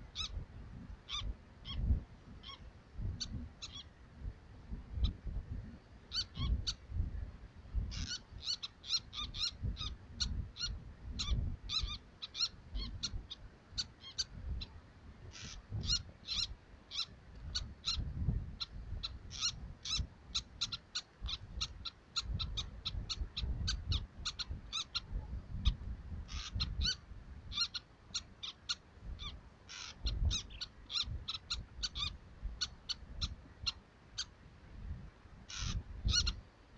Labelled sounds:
Yellow-billed Tern (Sternula superciliaris)